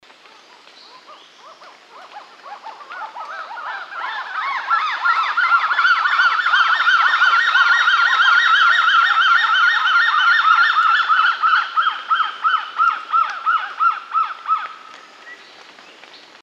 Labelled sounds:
Bushy-crested Hornbill (Anorrhinus galeritus)
- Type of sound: song
- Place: Danum Valley Field Centre, Danum Valley, Sabah, Borneo, Malaysia
- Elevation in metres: 160
- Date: 2019-03-20 16:14